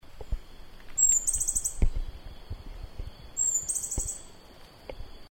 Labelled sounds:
Olive Finch (Arremon castaneiceps)
- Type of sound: call
- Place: Montezuma Peak Road, Pueblo Rico, Risaralda, W Andes - Tatama National Park, Colombia
- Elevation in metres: 1610
- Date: 2013-07-09 08:00